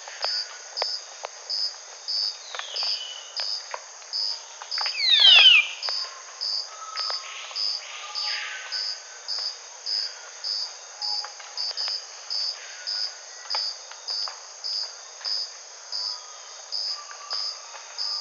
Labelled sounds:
Band-tailed Manakin (Pipra fasciicauda)